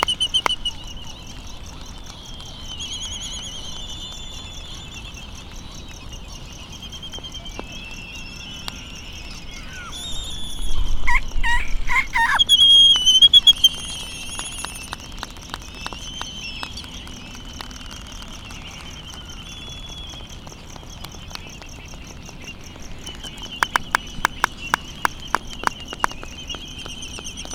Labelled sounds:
Laysan Albatross (Phoebastria immutabilis)